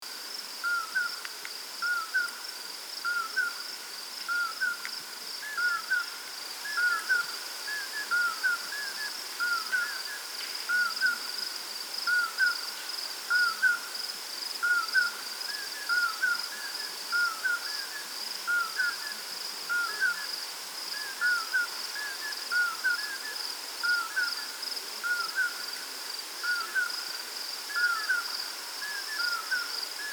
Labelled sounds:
Common Poorwill (Phalaenoptilus nuttallii)
- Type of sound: song
- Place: Blue Bell Campground, Custer State Park, South Dakota, United States
- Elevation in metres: 1500
- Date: 2015-06-23 21:07
- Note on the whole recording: Distant bird calling at dusk from high up a hill next to the campground. A second individual can also be heard in this cut. Filtered lightly below 1kHz